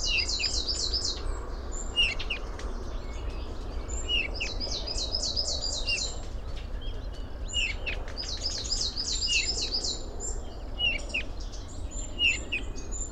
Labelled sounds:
Eurasian Bullfinch (Pyrrhula pyrrhula)
- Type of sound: call